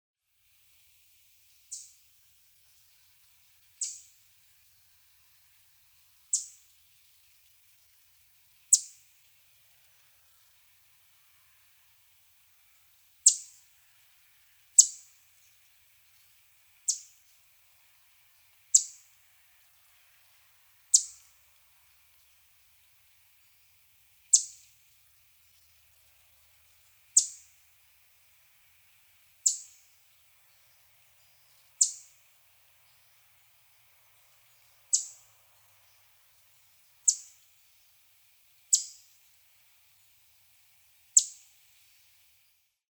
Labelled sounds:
American Redstart (Setophaga ruticilla)
- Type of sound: call
- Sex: female
- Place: Oak Hammock Trail, Merritt Island NWR, Brevard County, Florida, United States
- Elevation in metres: 0
- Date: 2013-09-25 08:48